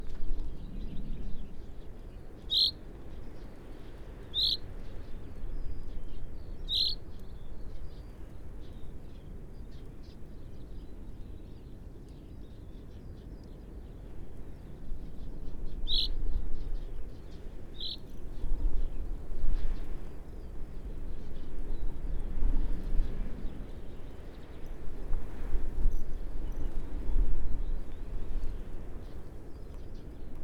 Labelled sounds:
Common Chaffinch (Fringilla coelebs)
- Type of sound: call
- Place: Ryedale District (near West Lutton), North Yorkshire, England, United Kingdom
- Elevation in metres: 100
- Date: 2016-02-22 08:41